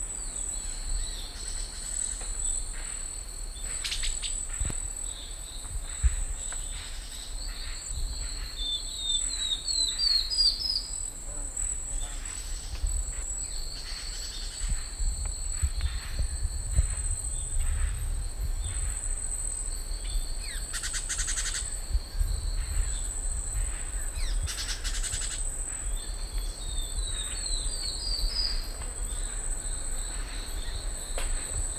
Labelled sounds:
Speckled Antshrike (Xenornis setifrons)
- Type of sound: call, song
- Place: Nusagandi NP, Panama
- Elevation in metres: 600
- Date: 1995-04-16
- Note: ID certainty 100%. (Archiv. tape 27 side A track 17 seq. B)